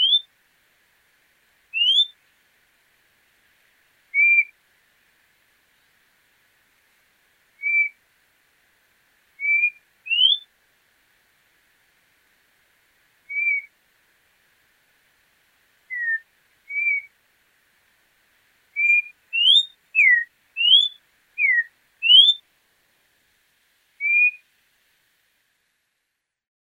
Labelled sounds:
Orange-backed Troupial (Icterus croconotus)
- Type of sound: song